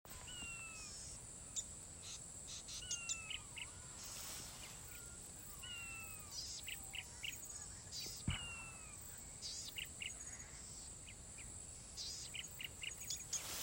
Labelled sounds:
King Quail (Synoicus chinensis)
- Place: Dobu Rural LLG (near Daguala), Esa'ala District, Milne Bay Province, Papua New Guinea
- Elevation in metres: 10
- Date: 2022-09-22 08:30
- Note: Two quail were flushed from path into tall grasses, but not seen well enough to identify visually. Identified from recording. Considered a first-island record for Fergusson Island, an unsurprising record given the species's widespread distribution in SE Asia/Australasia